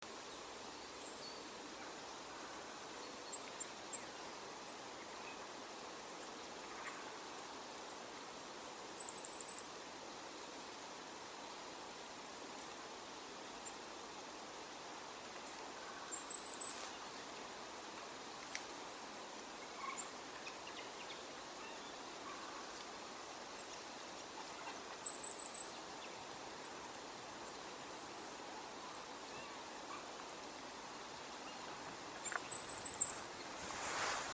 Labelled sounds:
Common Firecrest (Regulus ignicapilla)
- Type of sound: call
- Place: Heiligenberg (Heidelberg), Karlsruhe, Baden-Württemberg, Germany
- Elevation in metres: 440
- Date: 2019-02-15 10:39